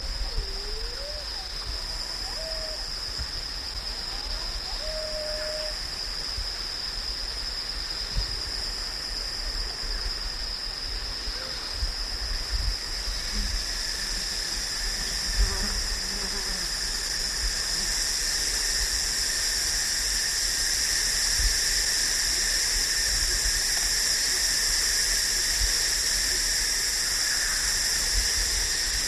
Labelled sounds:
Grey-cheeked Green Pigeon (Treron griseicauda)
- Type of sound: song
- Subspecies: sangirensis
- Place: Sangihe I: Gng. Sahengbalira, Sahengaruman, Indonesia
- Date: 1999-12-08
- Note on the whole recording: Previously published on AVoCet as AV5679. Certainty: slightly less than 100%. ID determined by: not specifically indicated; recordist normally sees birds recorded and indicates if any question. GPS: Threatened Birds of Asia. Habitat: forest edge